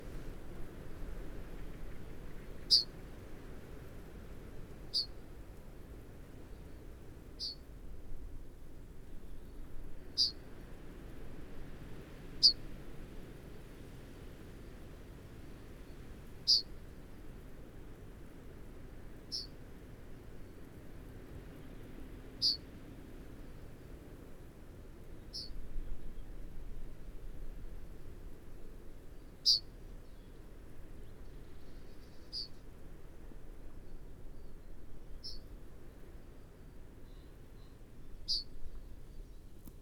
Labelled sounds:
Yellowhammer (Emberiza citrinella)
- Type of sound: call
- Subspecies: citrinella
- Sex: male
- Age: adult
- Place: Ryedale District, (near Helperthorpe), North Yorkshire, England, United Kingdom
- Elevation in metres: 80
- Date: 2022-04-29 07:56
- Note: Yellowhammer call ... dpa 4060s in parabolic to MixPre3 ... not edited ... background noise